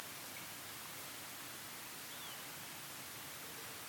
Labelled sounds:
Northern Lapwing (Vanellus vanellus)
- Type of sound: call, nocturnal flight call
- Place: Kalmthout, Antwerpen, Vlaanderen, Belgium
- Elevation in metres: 30
- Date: 2019-08-01 00:00
- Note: Unsure about faint call. NFC, high pass (1000Hz) and amp